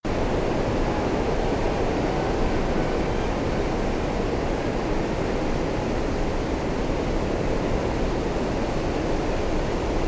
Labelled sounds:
Gyrfalcon (Falco rusticolus)
- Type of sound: song
- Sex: female, male
- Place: Unspecified, Sweden
- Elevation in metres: 700
- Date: 1900-01-01 09:19
- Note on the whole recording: One individual seen flying and resting, the other just heard. Presumably a male and a female. The presumed male is initially heard only very faintly, both are heard more clearly from 00:47